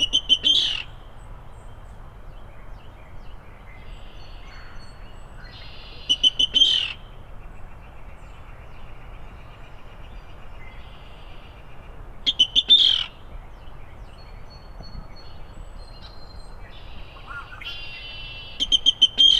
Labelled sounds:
Virginia Rail (Rallus limicola)
- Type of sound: call